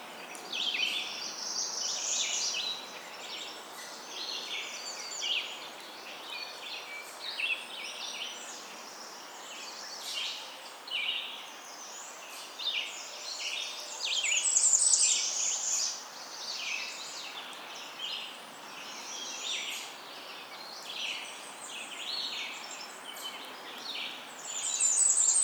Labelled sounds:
Bay-breasted Warbler (Setophaga castanea)
- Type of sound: song